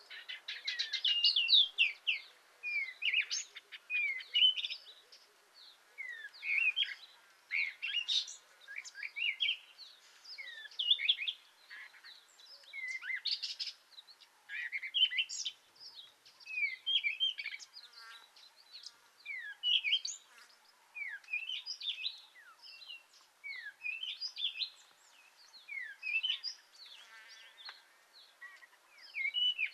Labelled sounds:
Cape Robin-Chat (Cossypha caffra)
- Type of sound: song